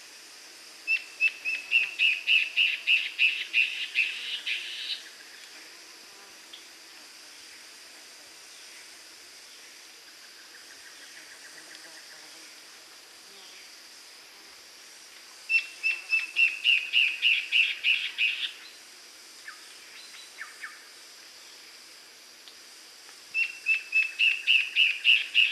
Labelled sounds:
Yellow-breasted Warbling Antbird (Hypocnemis subflava)